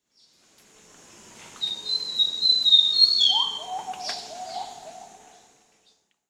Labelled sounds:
Brown Fulvetta (Alcippe brunneicauda)
- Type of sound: song
- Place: near Borneo Rainforest Lodge, Danum Valley, Sabah, Malaysia
- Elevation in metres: 180
- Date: 2015-07-22 07:30